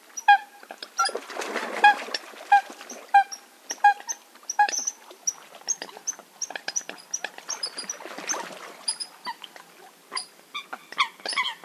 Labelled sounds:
Eurasian Coot (Fulica atra)
- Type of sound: call